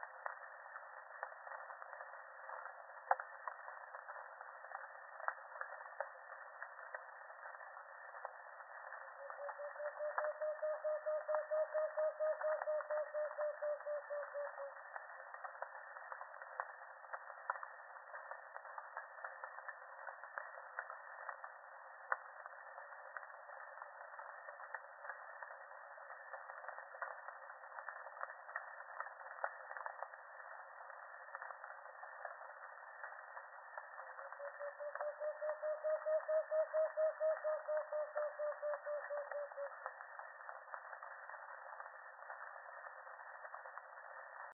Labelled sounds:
Cinnamon Screech Owl (Megascops petersoni)
- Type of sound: song